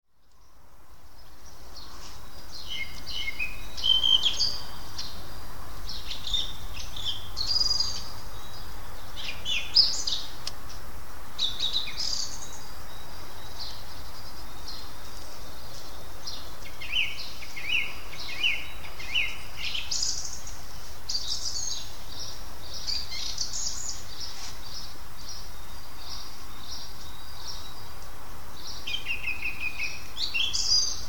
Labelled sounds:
Song Thrush (Turdus philomelos)
- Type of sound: song
- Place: Laajakallio, Kirkkonummi, Uusimaa, Finland
- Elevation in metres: 30
- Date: 2014-05-10 06:39